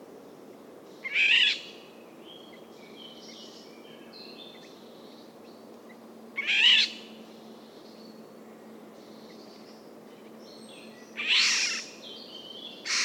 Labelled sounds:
Eurasian Golden Oriole (Oriolus oriolus)
- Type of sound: call
- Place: Galez, Hautes-Pyrénées, Occitanie, Barran, France
- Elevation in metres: 460
- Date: 2023-07-29 08:13
- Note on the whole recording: At the top of the Big Oak